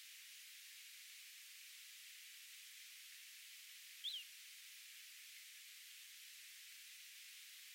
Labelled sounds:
Little Ringed Plover (Charadrius dubius)
- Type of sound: flight call, nocturnal flight call
- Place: Tombeek Kerkstraat (near Overijse), Vlaams-Brabant, Vlaanderen, Belgium
- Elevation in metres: 50
- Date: 2020-08-14 03:00